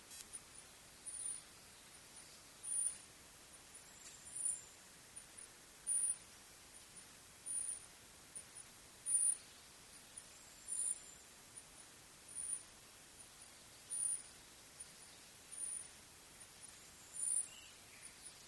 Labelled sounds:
Bornean Stubtail (Urosphena whiteheadi)
- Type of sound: song
- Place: Mount Kinabalu, Bukit Ular trail, Sabah, Borneo, Malaysia
- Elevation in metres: 1900
- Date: 2015-04-07 07:30